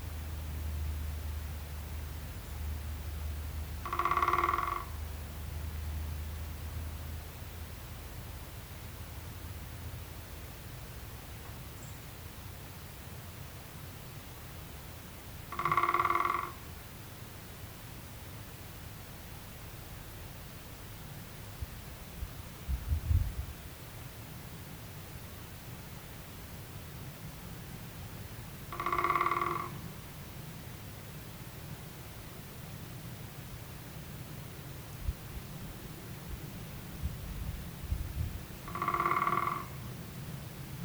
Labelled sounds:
Great Spotted Woodpecker (Dendrocopos major)
- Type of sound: drumming